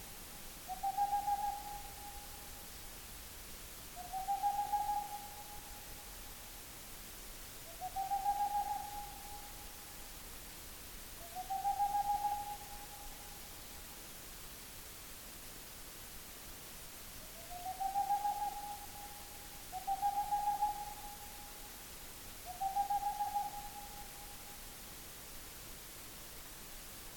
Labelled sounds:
Boreal Owl (Aegolius funereus)
- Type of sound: song